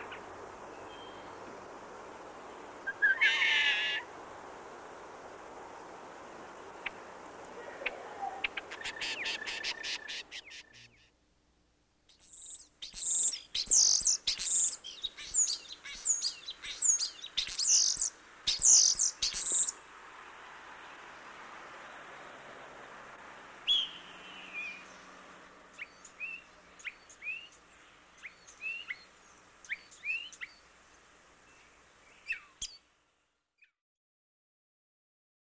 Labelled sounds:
Common Starling (Sturnus vulgaris)